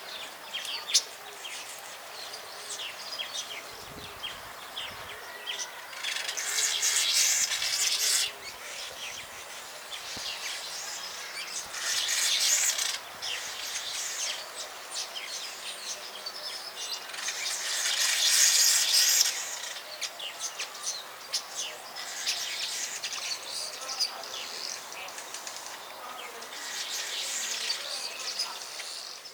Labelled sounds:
Chestnut Weaver (Ploceus rubiginosus)
- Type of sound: call, song
- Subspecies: rubiginosus
- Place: Hargeisa City, Somaliland, Somalia
- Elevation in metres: 1300
- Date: 2014-04-02 17:00